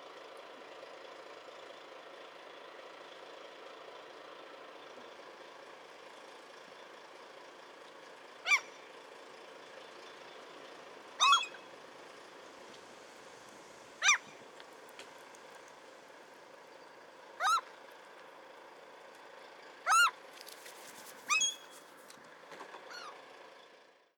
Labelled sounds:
Common Gull (Larus canus)